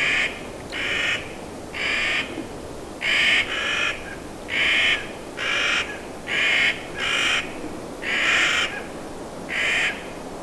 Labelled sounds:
Clark's Nutcracker (Nucifraga columbiana)
- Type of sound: call